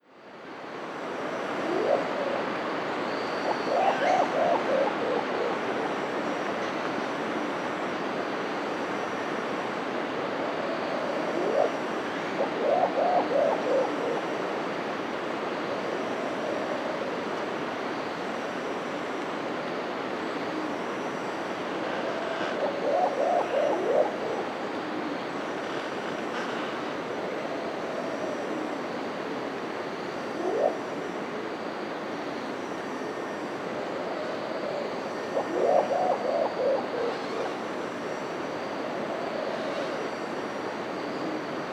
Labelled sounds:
Green Imperial Pigeon (Ducula aenea)
- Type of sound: song
- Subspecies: paulina
- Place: Sulawesi: Tangkoko lowlands, Indonesia
- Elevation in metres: 20
- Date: 2023-07-24 16:37